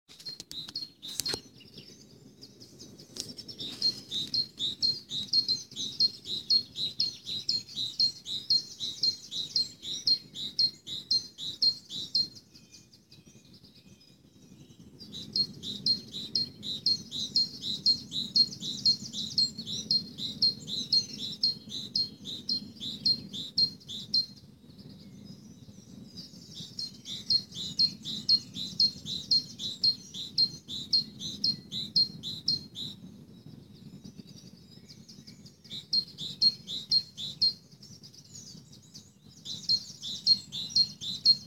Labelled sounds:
Great Tit (Parus major)
- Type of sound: song
- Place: Logonna-Daoulas, Finistère, Bretagne, France
- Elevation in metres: 40
- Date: 2015-04-14 08:30